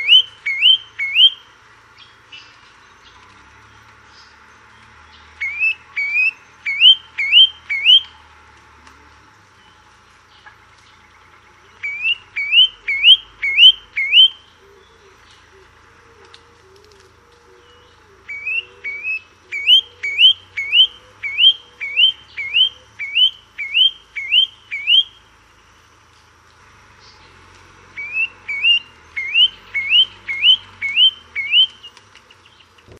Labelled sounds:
Melanesian Flycatcher (Myiagra caledonica)
- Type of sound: song